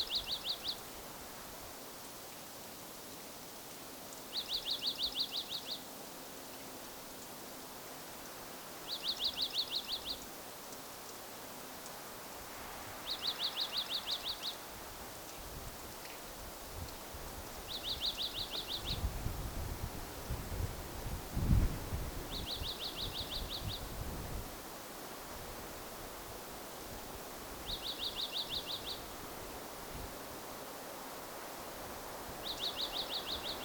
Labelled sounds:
Dark-eyed Junco (Junco hyemalis)
- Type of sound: song